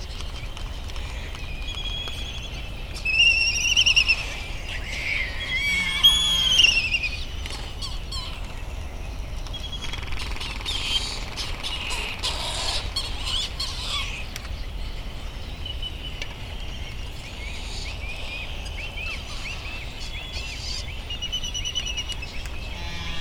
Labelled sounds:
Laysan Albatross (Phoebastria immutabilis)